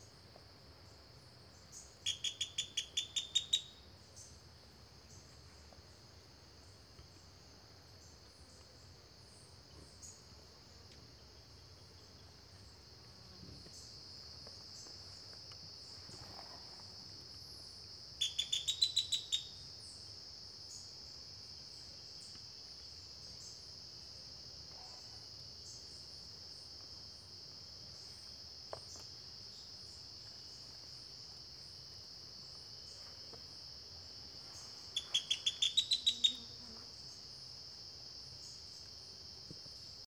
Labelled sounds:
Scale-crested Pygmy Tyrant (Lophotriccus pileatus)
- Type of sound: song